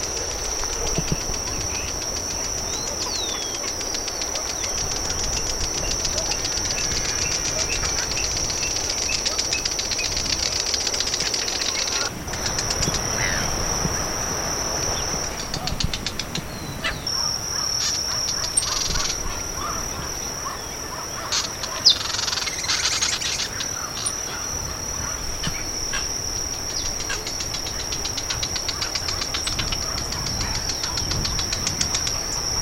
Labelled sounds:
Wren-like Rushbird (Phleocryptes melanops)
- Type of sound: call, song
- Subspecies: brunnescens
- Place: Puerto Eten, Lambayeque, Peru
- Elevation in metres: 0
- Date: 2014-05-14 09:30
- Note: Several birds here